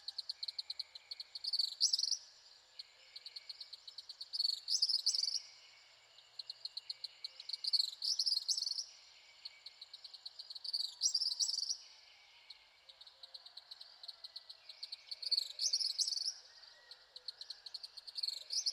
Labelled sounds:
Tropical Kingbird (Tyrannus melancholicus)
- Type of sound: song